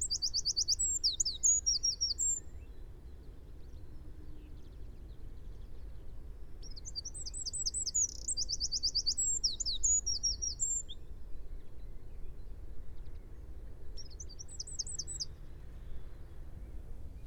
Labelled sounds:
Eurasian Wren (Troglodytes troglodytes)
- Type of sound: song